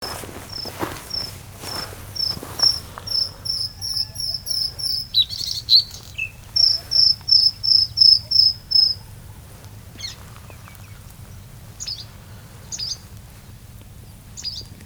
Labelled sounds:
Bluethroat (Luscinia svecica)
- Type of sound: song
- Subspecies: pallidogularis
- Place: Khromtau District, Aktobe, Kazakhstan
- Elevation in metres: 260
- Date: 2014-04-28 05:00